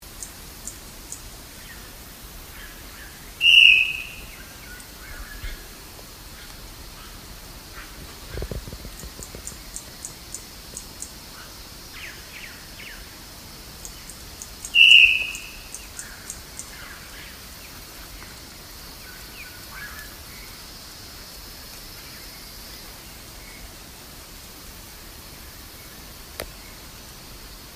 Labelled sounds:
Brown Tinamou (Crypturellus obsoletus)
- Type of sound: song
- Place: Parque Provincial Cruce Caballero, San Pedro, Misiones, Argentina
- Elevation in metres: 650
- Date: 2016-12-12 12:30
- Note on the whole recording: Bird calling from ground in Araucaria forest maybe 25m away judging by volume. There was another bird a bit farther off that it was countersinging with. Amplified with Audacity